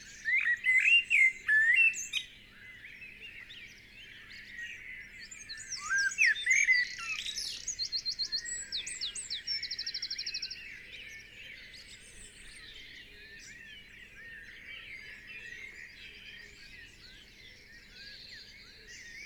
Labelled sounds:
Common Blackbird (Turdus merula)
- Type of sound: song
- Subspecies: merula
- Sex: male
- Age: adult
- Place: Ryedale District (near Helperthorpe), North Yorkshire, England, United Kingdom
- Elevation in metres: 80
- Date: 2020-05-07 04:28
- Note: Blackbird song ... dpa 4060s in parabolic on tripod to MixPre3 ... not edited ... background noise